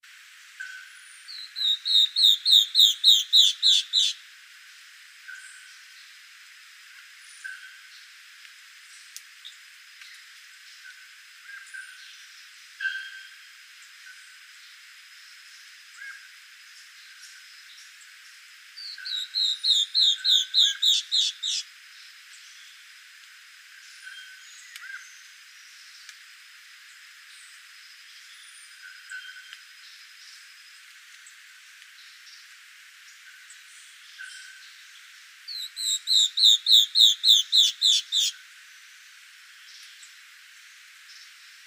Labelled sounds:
Star-throated Antwren (Rhopias gularis)
- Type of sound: flight call, song
- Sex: male
- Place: Fazenda Angelim, Ubatuba SP, Brazil
- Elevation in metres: 60
- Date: 2016-09-03 09:30